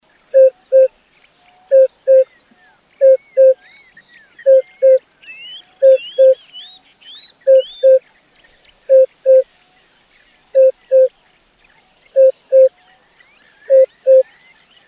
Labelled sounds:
African Cuckoo (Cuculus gularis)
- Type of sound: song
- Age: adult
- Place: Masarwa, Ngamiland East, North-West District, Botswana
- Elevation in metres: 950
- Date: 1963-10-23 07:30